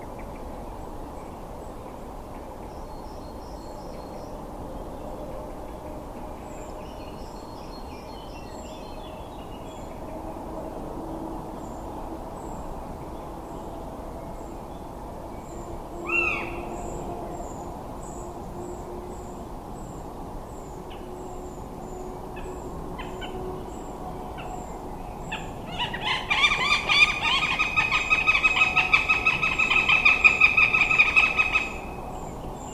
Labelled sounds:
Northern Goshawk (Accipiter gentilis)
- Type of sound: call